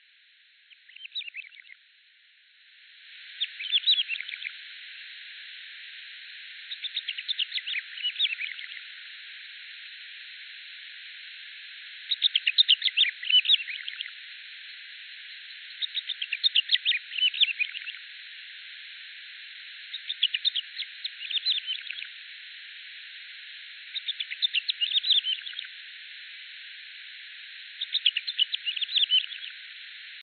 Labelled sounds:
Red Lark (Calendulauda burra)
- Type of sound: song